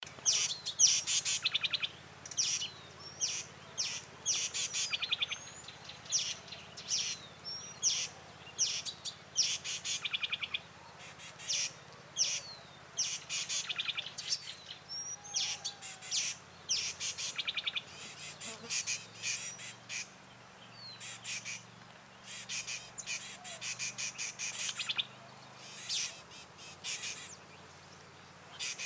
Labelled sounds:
Rattling Cisticola (Cisticola chiniana)
- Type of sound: song
- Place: Lake Elementaita, Kenya
- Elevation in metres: 1800
- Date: 2015-06-26 09:30